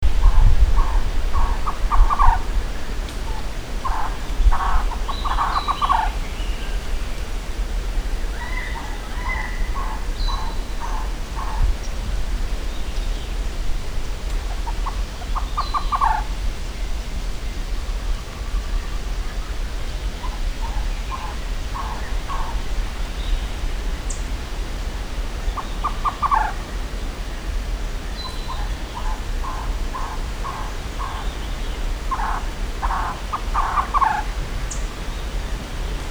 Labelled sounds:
Cuban Trogon (Priotelus temnurus)
- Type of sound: call, song
- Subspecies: temnurus
- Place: Finca La Belen, Camaguey, Cuba
- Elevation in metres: 120
- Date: 2014-11-30 07:30
- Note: Open woodland